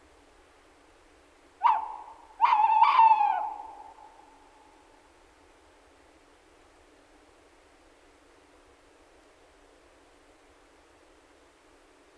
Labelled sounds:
Tawny Owl (Strix aluco)
- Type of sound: song